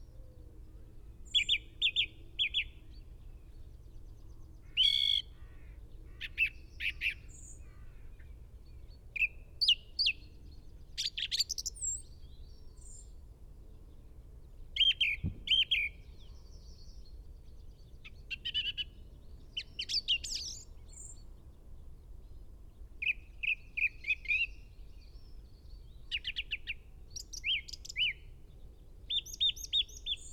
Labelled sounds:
Song Thrush (Turdus philomelos)
- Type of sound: song